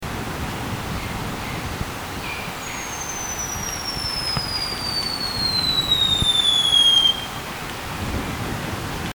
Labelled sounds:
Sharpbill (Oxyruncus cristatus)
- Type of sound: song
- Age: adult
- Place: Iguaí, Bahia, Brazil
- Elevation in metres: 950
- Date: 2022-09-18 06:30